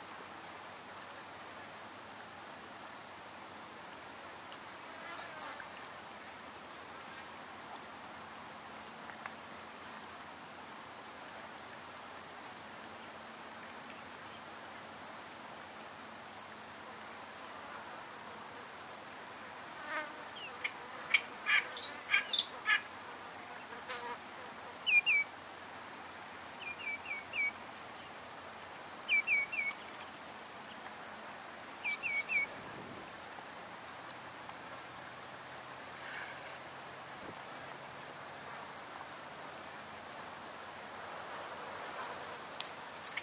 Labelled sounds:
Clamorous Reed Warbler (Acrocephalus stentoreus)
- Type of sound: song